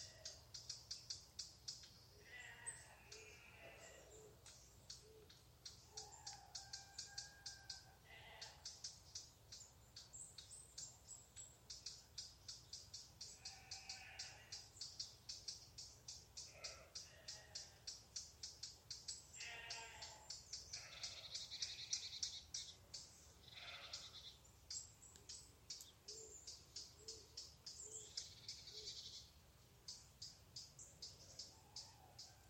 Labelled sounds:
Eurasian Blackcap (Sylvia atricapilla)
- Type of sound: alarm call